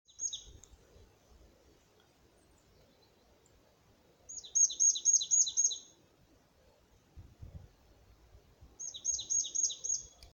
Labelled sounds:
Marsh Tit (Poecile palustris)
- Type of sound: song
- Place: Gmina Lipno (near Leszno), leszczyński, wielkopolskie, Poland
- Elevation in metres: 120
- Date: 2019-03-20 12:30